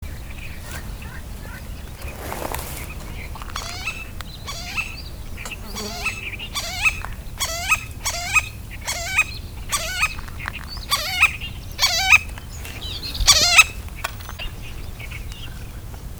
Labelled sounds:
White-tailed Lapwing (Vanellus leucurus)
- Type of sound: flight call
- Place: Karaulbazar District, Bukhara Province, Uzbekistan
- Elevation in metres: 220
- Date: 2014-05-08 09:00